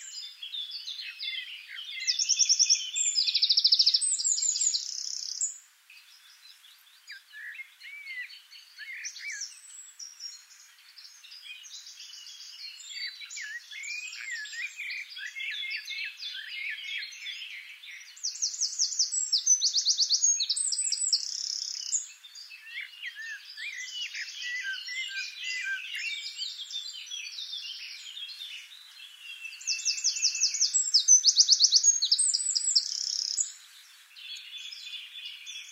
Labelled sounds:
Eurasian Wren (Troglodytes troglodytes)
- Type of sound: song